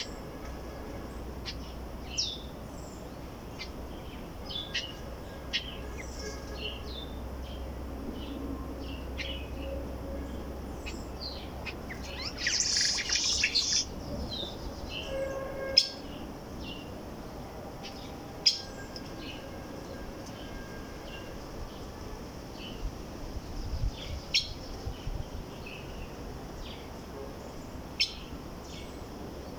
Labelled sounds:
Compact Weaver (Ploceus superciliosus)